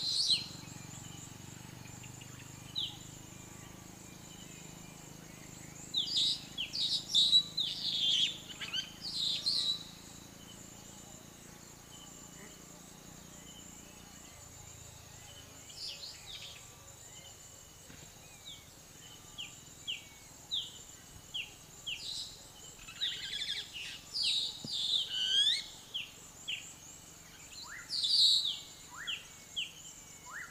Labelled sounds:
Senegal Parrot (Poicephalus senegalus)
- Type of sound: call